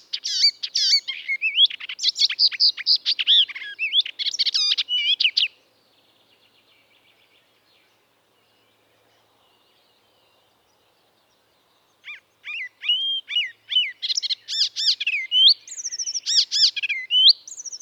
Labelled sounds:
Icterine Warbler (Hippolais icterina)
- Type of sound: song